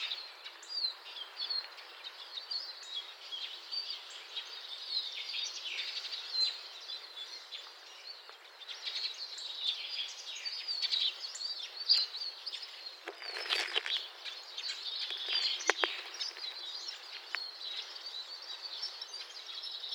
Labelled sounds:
Eurasian Siskin (Spinus spinus)